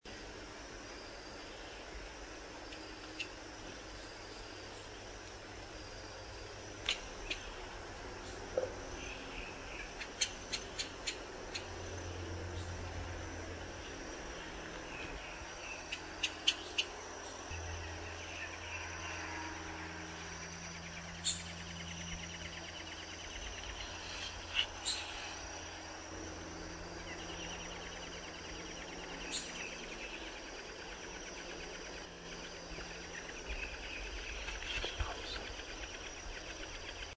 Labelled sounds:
Red-crowned Ant Tanager (Habia rubica)
- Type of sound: begging call, call
- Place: Puerto Iguazú, Iguazú, Misiónes, Argentina
- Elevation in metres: 130
- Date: 1984-10-18 08:30